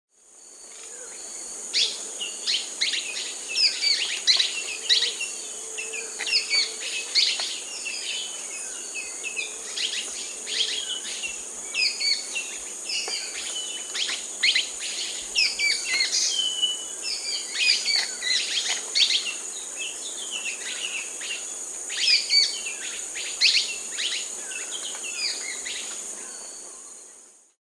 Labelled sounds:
White-flanked Antwren (Myrmotherula axillaris)
- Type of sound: call
- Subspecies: albigula
- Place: Esmeraldas: Playa de Oro, village and vicinity, Río Santiago, Ecuador
- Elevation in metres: 70
- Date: 1996-09-26